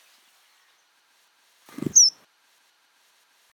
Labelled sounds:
Yellow-browed Warbler (Phylloscopus inornatus)
- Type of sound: call
- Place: Horumersiel, Niedersachsen, Germany
- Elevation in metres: 6
- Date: 2022-09-25 09:00
- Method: field recording, in the hand
- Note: Wingbeats and call, directly after releasing from scientific birdringing